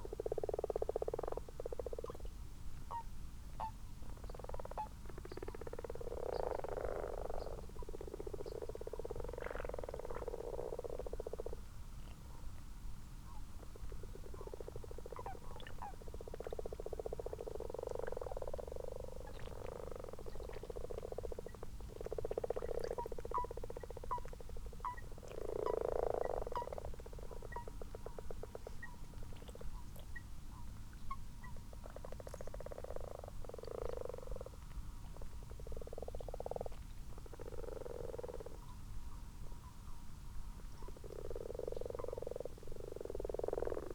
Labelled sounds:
Common Frog (Rana temporaria)
- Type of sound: advertisement call